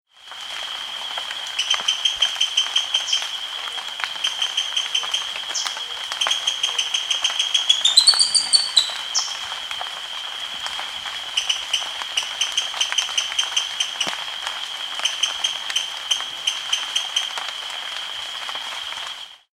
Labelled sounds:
Scale-crested Pygmy Tyrant (Lophotriccus pileatus)